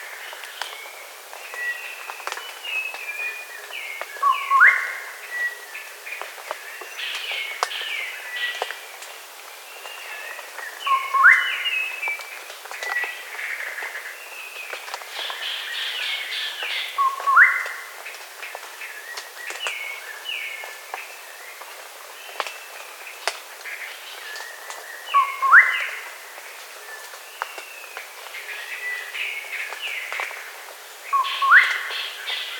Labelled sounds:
Fülleborn's Boubou (Laniarius fuelleborni)
- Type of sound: call